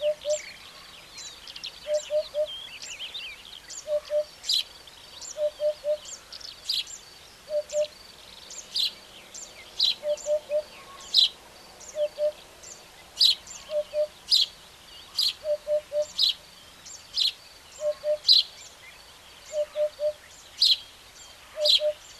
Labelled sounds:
Eurasian Hoopoe (Upupa epops)
- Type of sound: song